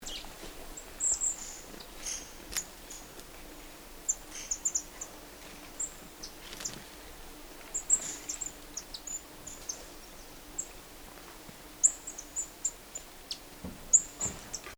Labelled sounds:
Yellow-browed Tit (Sylviparus modestus)
- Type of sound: song
- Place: Bompu, Arunachal Pradesh, India
- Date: 2009-02-17
- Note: High-pitched calls from small roadside trees